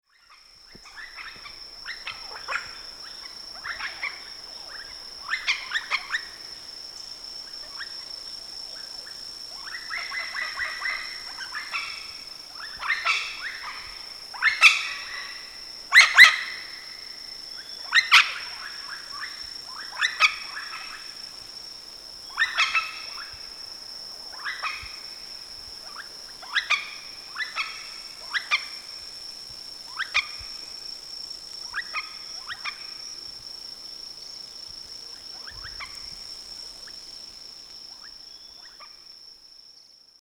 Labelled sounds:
Blue-cheeked Amazon (Amazona dufresniana)
- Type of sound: flight call
- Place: La Escalera, Sierra de Lema, Bolívar, Venezuela
- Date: 2010-11-29